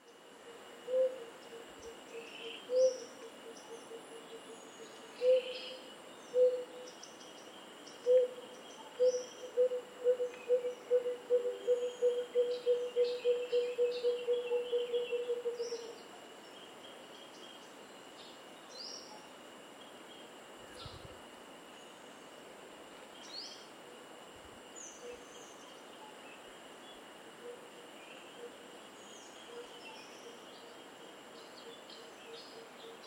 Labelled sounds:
Blue-headed Wood Dove (Turtur brehmeri)
- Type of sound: song
- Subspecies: infelix
- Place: Parc National de la Forêt du Banco, Abidjan, Ivory Coast
- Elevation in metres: 30
- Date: 2016-07-24 10:30
- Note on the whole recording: First note missing; a 2nd bird singing in background. Same birds as XC328363